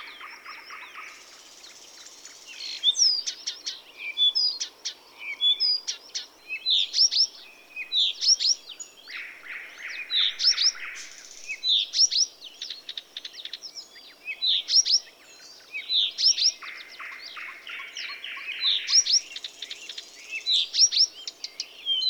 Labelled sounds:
Blyth's Reed Warbler (Acrocephalus dumetorum)